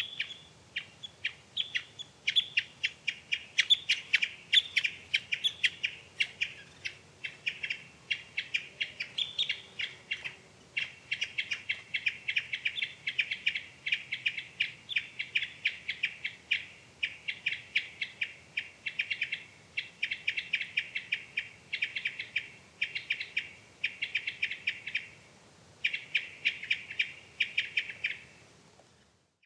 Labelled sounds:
Parrot Crossbill (Loxia pytyopsittacus)